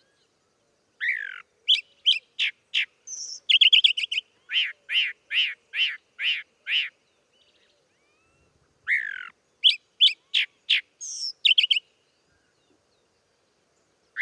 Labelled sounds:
Chalk-browed Mockingbird (Mimus saturninus)
- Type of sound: song